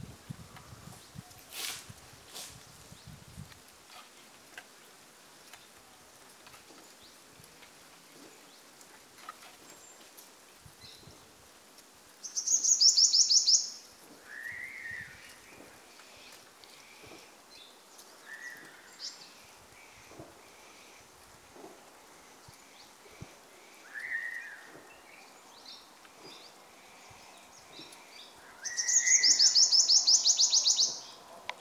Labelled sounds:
Purple Sunbird (Cinnyris asiaticus)
- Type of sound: song